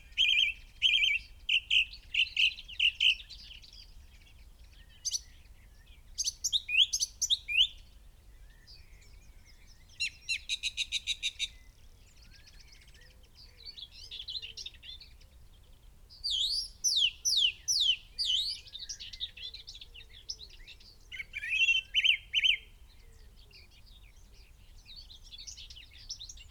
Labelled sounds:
Song Thrush (Turdus philomelos)
- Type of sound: song